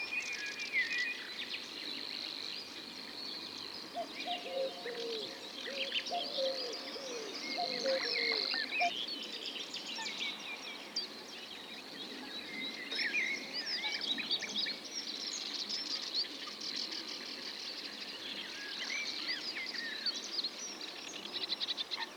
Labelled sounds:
Savi's Warbler (Locustella luscinioides)
- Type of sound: song
- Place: Saulgé, Vienne, Aquitaine-Limousin-Poitou-Charentes, France
- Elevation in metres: 130
- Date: 2022-04-24 12:00